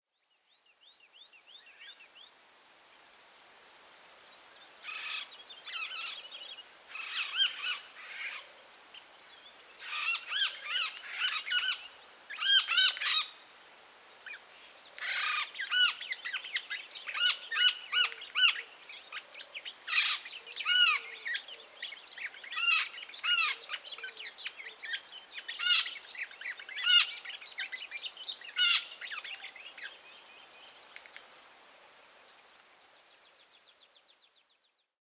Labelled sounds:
Eurasian Golden Oriole (Oriolus oriolus)
- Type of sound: call, song
- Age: adult
- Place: Valle del Guadiato (near Villaviciosa de Córdoba), Córdoba, Andalucía, Spain
- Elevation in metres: 320
- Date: 2022-05-27
- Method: in the hand
- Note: Grabación realizada en un pequeño bosquete de encinas y pinos rodeado de praderitas y con un cortijo derrumbado en las cercanías